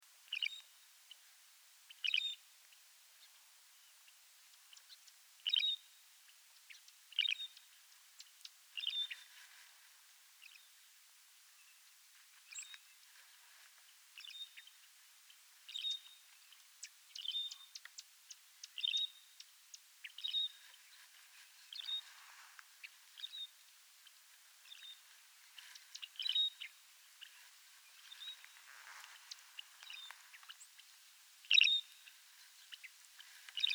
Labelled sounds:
Loggerhead Shrike (Lanius ludovicianus)
- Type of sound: song
- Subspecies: excubitorides
- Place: San Bernardino National Wildlife Refuge, Cochise County, Arizona, United States
- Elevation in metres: 1100
- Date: 2020-01-04 10:02